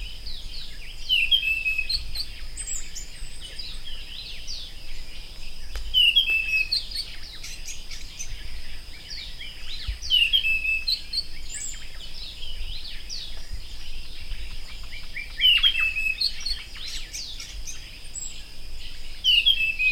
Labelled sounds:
Orange-sided Thrush (Geokichla peronii)
- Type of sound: song